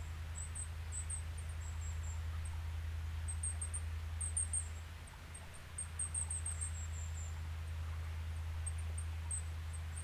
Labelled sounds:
Goldcrest (Regulus regulus)
- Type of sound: call